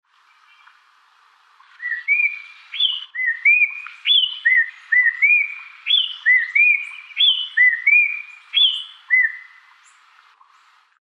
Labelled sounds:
Yellow-tailed Oriole (Icterus mesomelas)
- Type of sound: song
- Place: Mindo, Pichincha, Ecuador
- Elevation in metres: 1200
- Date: 2013-12-05 07:23